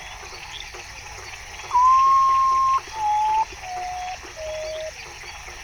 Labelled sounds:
Common Potoo (Nyctibius griseus)
- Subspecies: griseus
- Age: adult
- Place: Poções, State of Bahia, Brazil
- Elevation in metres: 850
- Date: 2022-12-20 7:18